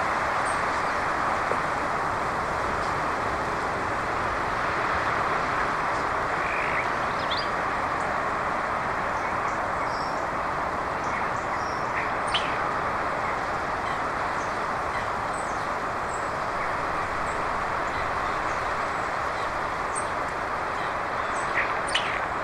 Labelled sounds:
Common Starling (Sturnus vulgaris)
- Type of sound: song